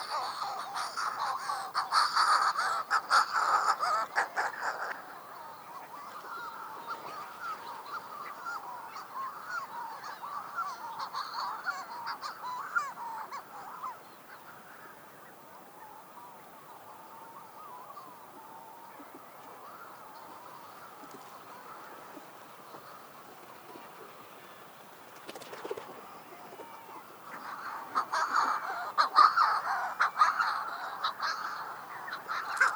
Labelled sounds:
Manx Shearwater (Puffinus puffinus)
- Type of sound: Night flight calling